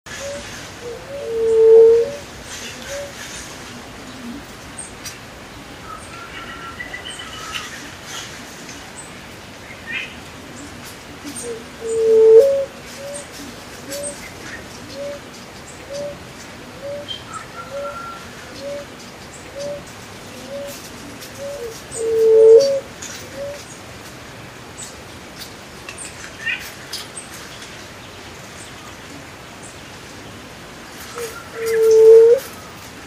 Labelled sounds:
White-tipped Dove (Leptotila verreauxi)
- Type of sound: song
- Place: Reserva do Setor Sítio de Recreio Caraíbas-Goiânia, Goiás, Brazil
- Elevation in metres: 750
- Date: 2017-08-06 09:18